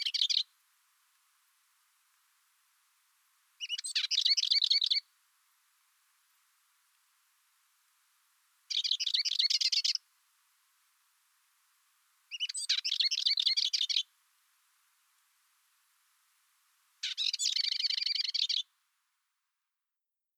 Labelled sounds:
Balearic Warbler (Curruca balearica)
- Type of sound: song